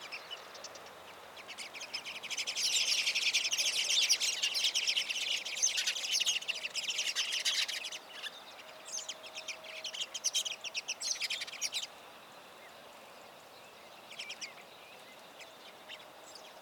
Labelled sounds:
Spanish Sparrow (Passer hispaniolensis)
- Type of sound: call